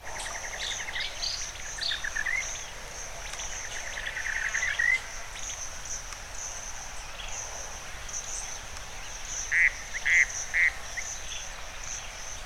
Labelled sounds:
Least Nighthawk (Chordeiles pusillus)
- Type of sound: song
- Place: Lagoa Grande area, Pernambuco, Brazil
- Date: 2004-01-27 18:00
- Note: ID certainty 100%. (Archiv. tape 303 side A track 21 seq. A)